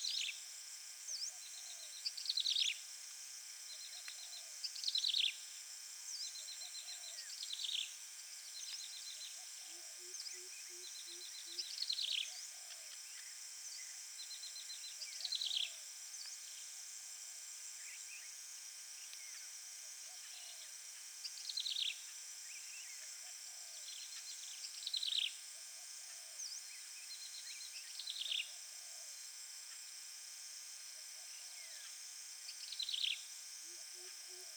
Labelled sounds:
Yellow-bellied Prinia (Prinia flaviventris)
- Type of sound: song